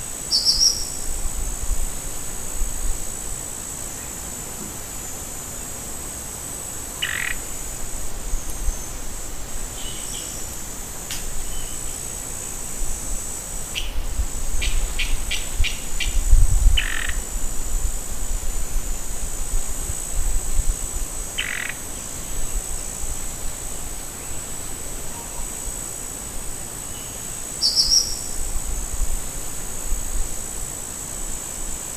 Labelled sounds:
Ochre-faced Tody-Flycatcher (Poecilotriccus plumbeiceps)
- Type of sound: song